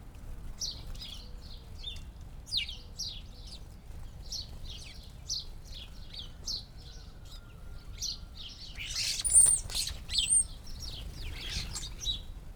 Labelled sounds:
Common Starling (Sturnus vulgaris)
- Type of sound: call